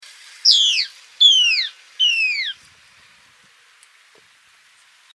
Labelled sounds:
Plain-crested Elaenia (Elaenia cristata)
- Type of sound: song
- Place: La Escalera, Bolívar, Venezuela
- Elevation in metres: 1400
- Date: 2009-03-21